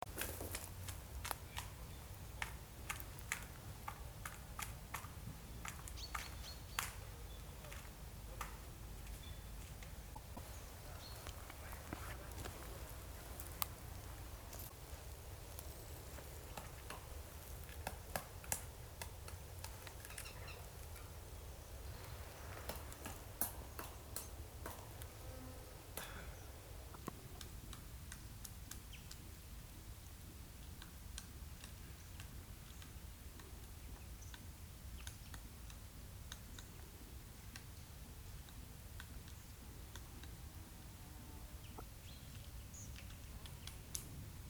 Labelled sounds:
Black Woodpecker (Dryocopus martius)
- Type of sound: food extraction, knock on a pine tree
- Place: Cheboksary, gorod Cheboksary, Chuvashia, Russian Federation
- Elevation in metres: 70
- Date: 2013-08-31 10:00